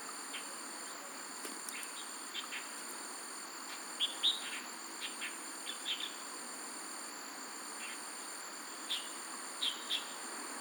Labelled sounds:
Collared Finchbill (Spizixos semitorques)